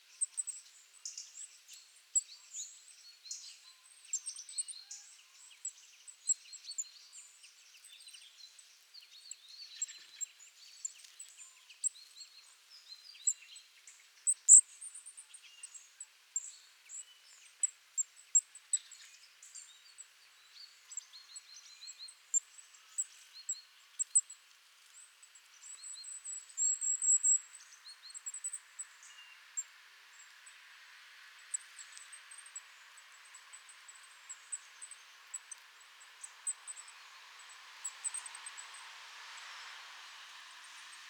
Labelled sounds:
Goldcrest (Regulus regulus)
- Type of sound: call
- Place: De Cocksdorp, Texel, Noord-Holland, Netherlands
- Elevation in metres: 0
- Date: 2020-10-14 8:09